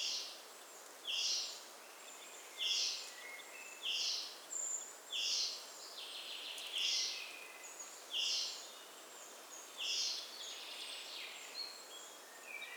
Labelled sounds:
Common Chaffinch (Fringilla coelebs)
- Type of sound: call